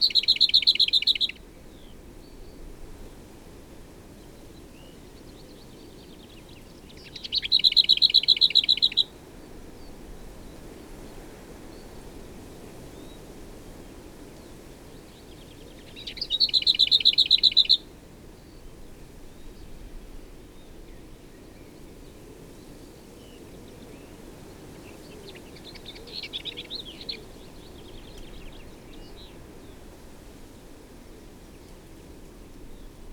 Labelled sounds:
Lesser Whitethroat (Curruca curruca)
- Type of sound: song